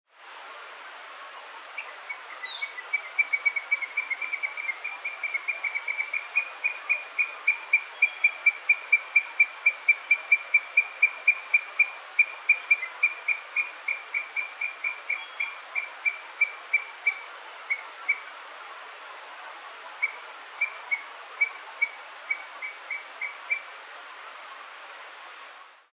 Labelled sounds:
Tyrannine Woodcreeper (Dendrocincla tyrannina)
- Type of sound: song
- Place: Parque Regional Natural Ucumarí, La Pastora, Risaralda, Colombia
- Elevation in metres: 2600
- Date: 2017-02-08 07:10